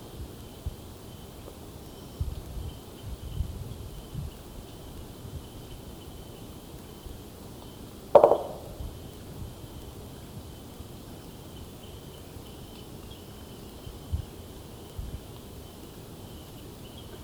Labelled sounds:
Crimson-bellied Woodpecker (Campephilus haematogaster)
- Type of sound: call